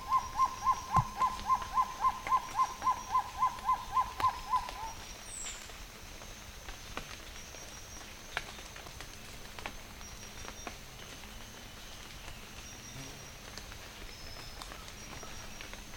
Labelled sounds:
Green-backed Trogon (Trogon viridis)